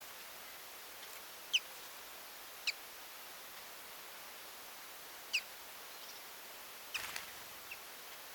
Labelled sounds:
Common Chaffinch (Fringilla coelebs)
- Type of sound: flight call
- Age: adult
- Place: Valle del Guadiato (near Villaviciosa de Córdoba), Córdoba, Andalucía, Spain
- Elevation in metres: 320
- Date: 2023-12-21
- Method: in the hand